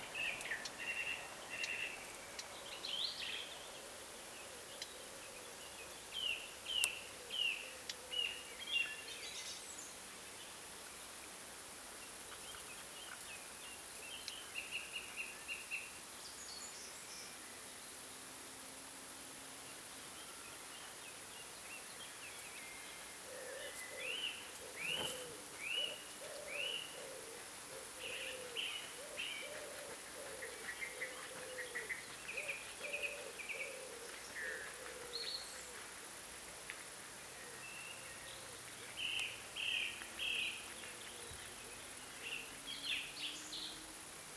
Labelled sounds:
Marsh Warbler (Acrocephalus palustris)